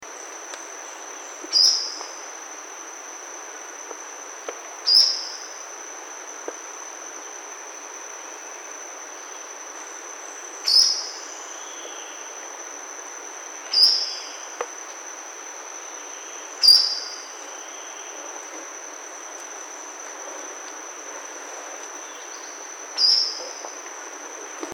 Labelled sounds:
Plain-brown Woodcreeper (Dendrocincla fuliginosa)
- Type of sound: call
- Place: Reserva Mangaloma, Pichincha, Ecuador
- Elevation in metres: 850
- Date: 2014-07-06 09:00